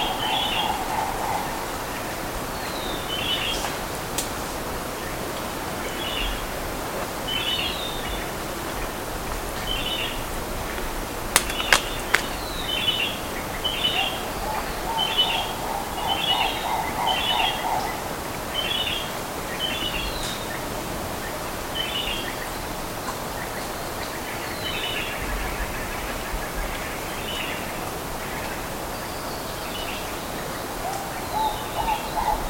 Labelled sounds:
Dapple-throat (Arcanator orostruthus)
- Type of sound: song